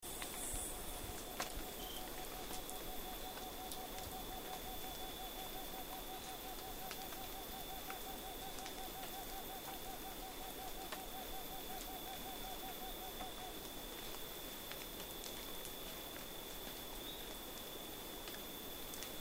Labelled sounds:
Rufescent Screech Owl (Megascops ingens)
- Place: NP Cueva de los Guacharos, Colombia
- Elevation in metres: 2010
- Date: 2010-07-07 18:40